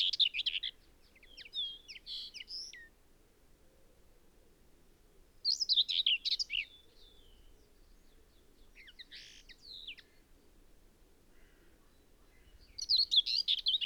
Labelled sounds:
Common Whitethroat (Curruca communis)
- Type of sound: song